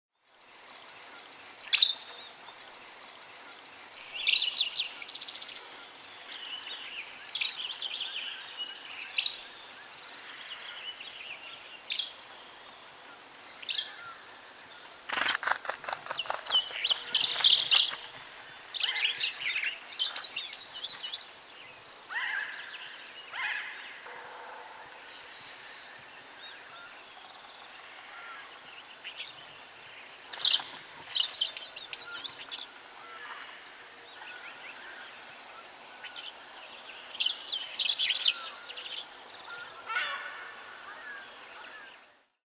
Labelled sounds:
Cassin's Finch (Haemorhous cassinii)
- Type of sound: call, flight call, song
- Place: Mono Lake, south end, California, United States
- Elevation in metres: 2000
- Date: 2013-05-15 08:51
- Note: some in flight in mature, open Jeffrey Pine forest